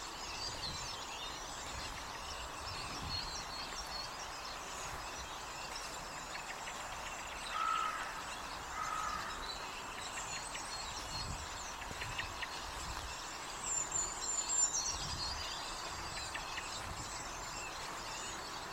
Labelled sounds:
Redwing (Turdus iliacus)